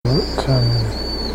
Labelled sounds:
Fan-tailed Berrypecker (Melanocharis versteri)
- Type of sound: call
- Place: Kumul Lodge, Enga province, Papua New Guinea
- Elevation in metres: 2800
- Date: 2010-07-22 07:30
- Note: Very brief but better than nothing, this species calls sporadically so hard to record